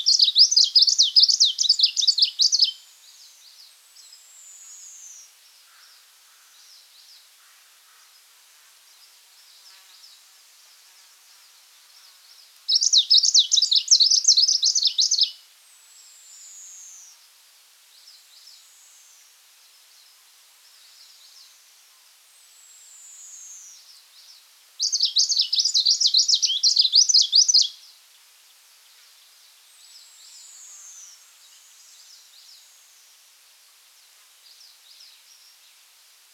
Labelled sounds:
Two-barred Warbler (Phylloscopus plumbeitarsus)
- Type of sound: song